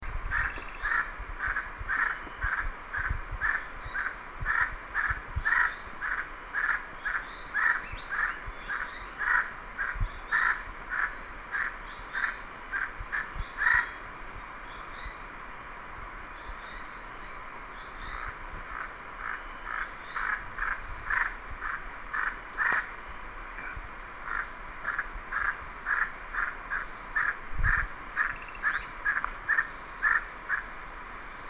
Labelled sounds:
Blue-banded Toucanet (Aulacorhynchus coeruleicinctis)
- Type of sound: song
- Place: Above Rocotal, Kosñipata Road, Cusco dept., Peru
- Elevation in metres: 2100
- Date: 2014-11-23 08:30